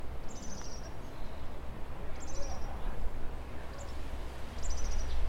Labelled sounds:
European Serin (Serinus serinus)
- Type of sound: song, subsong
- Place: Baix Camp (near Cambrils), Tarragona, Catalunya, Spain
- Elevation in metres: 0
- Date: 2020-06-13 11:30